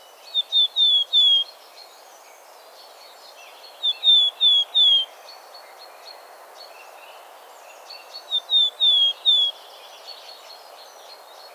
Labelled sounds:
Willow Tit (Poecile montanus)
- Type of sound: song
- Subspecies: montanus
- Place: Hütten, Horgen, Zürich, Switzerland
- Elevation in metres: 1200
- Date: 2021-03-31 07:00